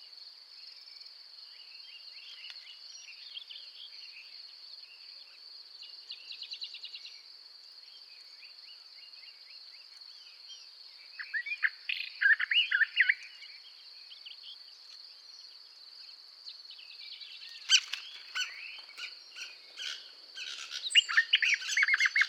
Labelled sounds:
Curve-billed Thrasher (Toxostoma curvirostre)
- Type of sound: song